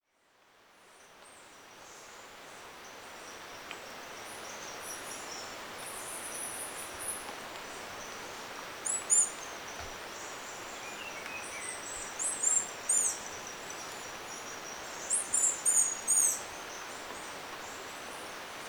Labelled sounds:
Glistening-green Tanager (Chlorochrysa phoenicotis)
- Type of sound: song
- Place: Reserva Natural río Ñambí, Vereda el Barro, Altaquer, Barbacoas, Nariño., Colombia
- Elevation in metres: 1300
- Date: 2014-01-20 10:58
- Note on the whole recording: A group of three birds in a mixed flock near to the "Cabaña". Second part of NAMBI _1358. Distance: 30 m to mic. ID accurancy: 100%. Habitat: Low montane rain forest. Code: NAMBI _1359. TASCAM DR 100 MKII with Sennheiser ME 66